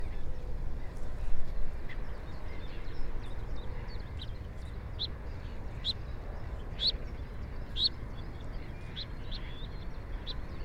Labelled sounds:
Black-necked Grebe (Podiceps nigricollis)
- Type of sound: song
- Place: Réserve Naturelle Du Haut Geer (near Geer), Liège, Wallonie, Belgium
- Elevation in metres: 130
- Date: 2023-03-29 13:00